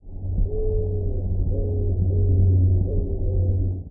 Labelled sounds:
Eared Dove (Zenaida auriculata)
- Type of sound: song
- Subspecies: auriculata
- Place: Cementerio Aculeo, Maipo, Región Metropolitana, Chile
- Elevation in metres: 380
- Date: 2016-12-16 14:00